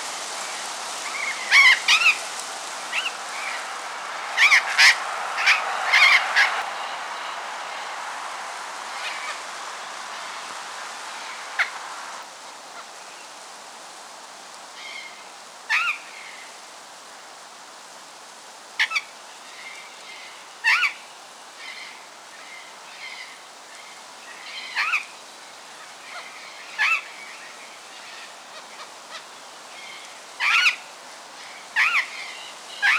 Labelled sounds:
Burrowing Parrot (Cyanoliseus patagonus)